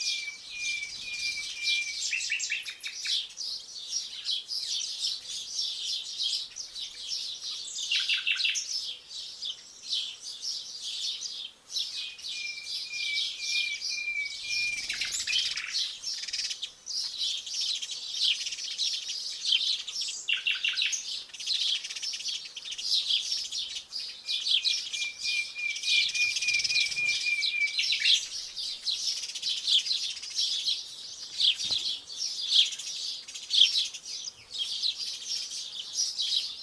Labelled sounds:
House Sparrow (Passer domesticus)